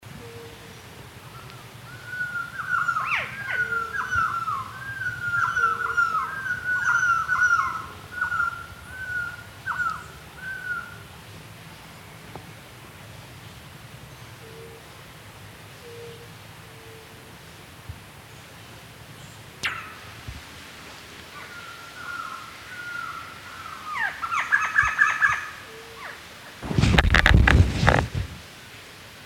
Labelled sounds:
White-tipped Quetzal (Pharomachrus fulgidus)
- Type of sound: call, song
- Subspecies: festatus
- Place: Magdalena: San Lorenzo ridge, Sierra Nevada de Santa Marta, Colombia
- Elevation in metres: 1950
- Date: 2007-02-03 16:35
- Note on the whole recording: Humid forest. Krabbe (2008) cut 5. Tape reference: B 59-61, 63-76